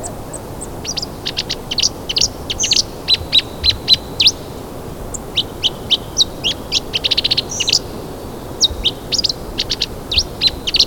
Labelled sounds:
Citron-headed Yellow Finch (Sicalis luteocephala)
- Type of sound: song